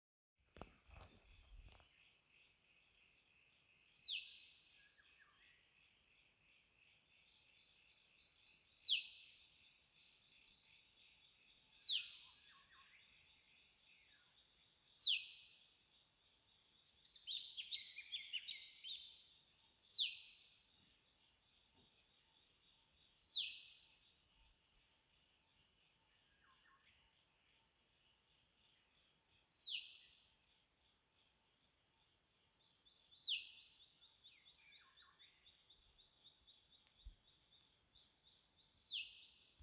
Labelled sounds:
Rufous Whistler (Pachycephala rufiventris)
- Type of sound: call
- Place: Rocky Hall, Bega Valley Shire Council, New South Wales, Australia
- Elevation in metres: 360
- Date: 2021-12-04 12:30